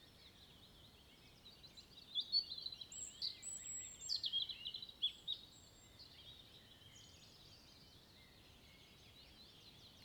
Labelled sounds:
European Robin (Erithacus rubecula)
- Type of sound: song
- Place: Gmina Leoncin (near Wilków Polski), Powiat nowodworski, mazowieckie, Poland
- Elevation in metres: 70
- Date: 2019-07-05 07:03